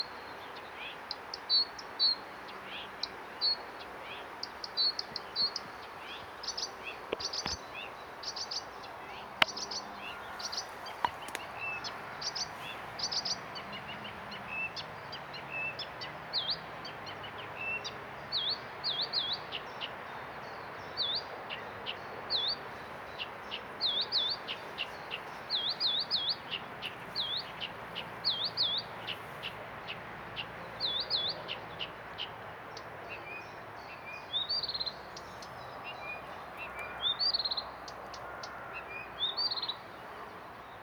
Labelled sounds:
Blyth's Reed Warbler (Acrocephalus dumetorum)
- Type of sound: song
- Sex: male
- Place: Winogrady (near Poznań), Poznań, Wielkopolskie, Poland
- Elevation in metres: 60
- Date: 2020-06-25 06:30